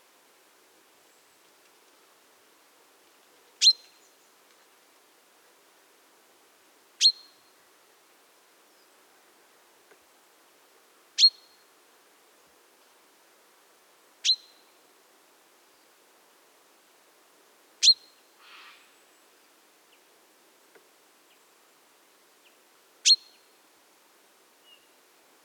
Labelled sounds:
Common Chaffinch (Fringilla coelebs)
- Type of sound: alarm call